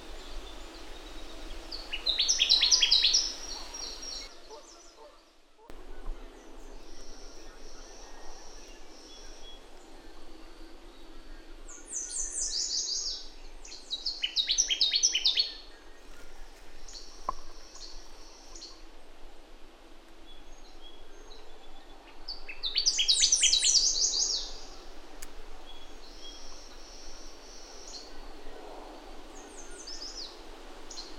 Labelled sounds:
Connecticut Warbler (Oporornis agilis)
- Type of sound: song